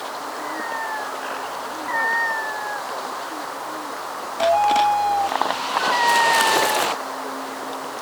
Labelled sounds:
Common Loon (Gavia immer)
- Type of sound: call
- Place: Northeastern Region, Iceland
- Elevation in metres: 280
- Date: 2018-08-01 06:00